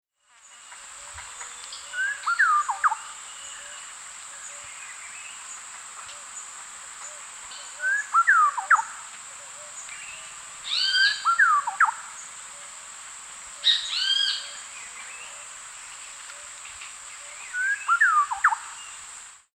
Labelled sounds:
Black-bellied Wren (Pheugopedius fasciatoventris)
- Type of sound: song
- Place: Mana Dulce, Cundinamarca, Colombia
- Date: 2010-01-04 17:20